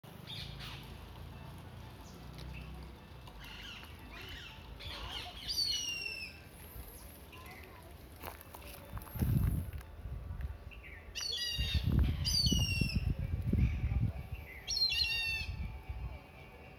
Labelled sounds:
Indian Grey Hornbill (Ocyceros birostris)
- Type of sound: alarm call, call
- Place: Bhusawal, Jalgaon, Maharashtra, India
- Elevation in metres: 220
- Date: 2019-02-05